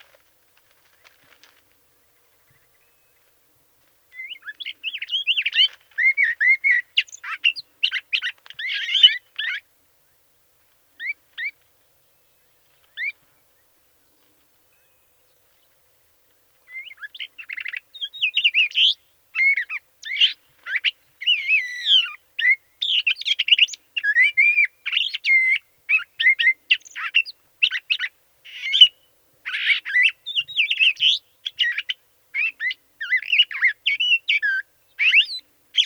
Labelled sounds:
LeConte's Thrasher (Toxostoma lecontei)
- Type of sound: song